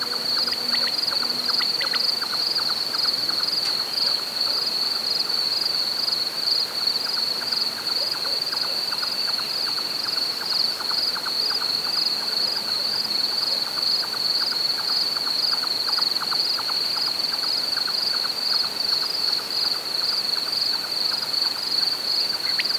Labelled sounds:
Red-necked Nightjar (Caprimulgus ruficollis)
- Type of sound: song
- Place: Santiago (near Tavira), Tavira, Faro, Portugal
- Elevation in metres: 10
- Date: 2019-05-09 04:08